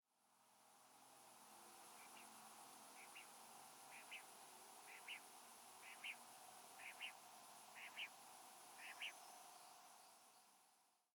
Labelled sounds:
Common Quail (Coturnix coturnix)
- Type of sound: nocturnal flight call
- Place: Panazol, Haute-Vienne, Nouvelle-Aquitaine, France
- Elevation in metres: 300
- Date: 2022-07-07 00:51